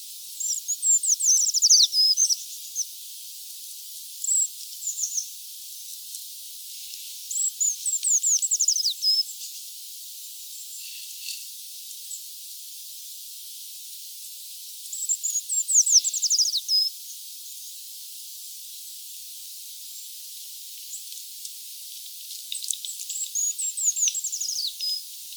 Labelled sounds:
Eurasian Treecreeper (Certhia familiaris)